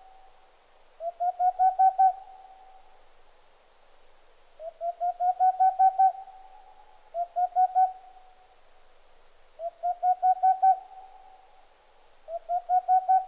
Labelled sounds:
Boreal Owl (Aegolius funereus)
- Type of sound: song